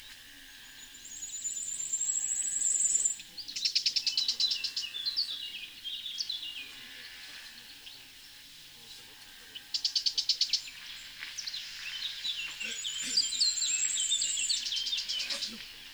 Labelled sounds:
Common Firecrest (Regulus ignicapilla)
- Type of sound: song
- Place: Saint-Bauzille-de-Putois, Hérault, Occitanie, France
- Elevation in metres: 170
- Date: 2019-05-14 09:49